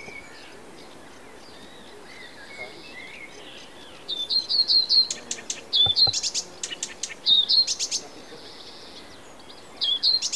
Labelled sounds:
Blyth's Reed Warbler (Acrocephalus dumetorum)